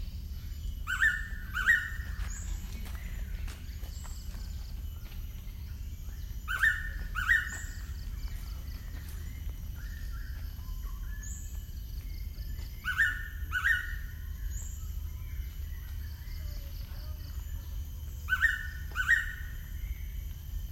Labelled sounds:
Blue-winged Pitta (Pitta moluccensis)
- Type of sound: song
- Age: adult
- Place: Chek Jawa, Pulau Ubin, Singapore
- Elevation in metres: 20
- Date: 2022-05-27 08:30